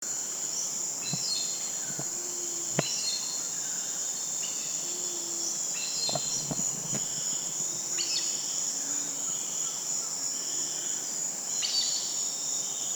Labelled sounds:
Chestnut-eared Aracari (Pteroglossus castanotis)
- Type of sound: call
- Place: Cujubim, Rondônia, Brazil
- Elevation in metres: 110
- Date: 2014-11-28 06:30
- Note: FCF1258 - Fonoteca Casa da Floresta